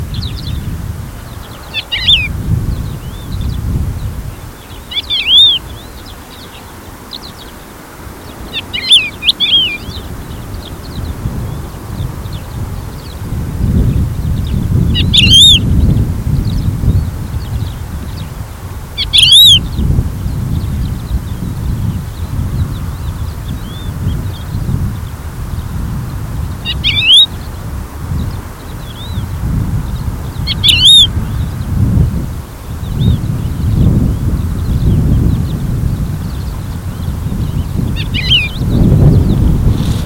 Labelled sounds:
Thekla's Lark (Galerida theklae)
- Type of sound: call
- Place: Vale Santo, Sagres, Vila do Bispo, Faro, Portugal
- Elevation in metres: 80
- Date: 2016-10-22 15:00